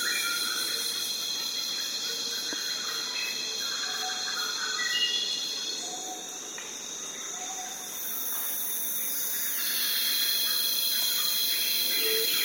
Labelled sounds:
Fiery-breasted Bushshrike (Malaconotus cruentus)
- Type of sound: call